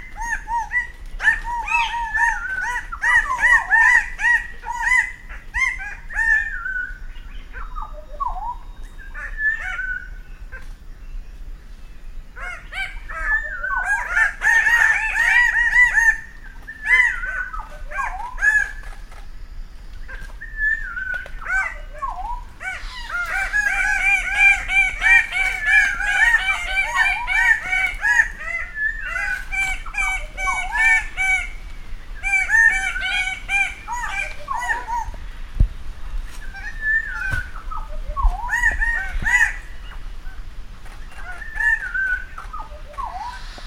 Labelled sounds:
Red Bird-of-paradise (Paradisaea rubra)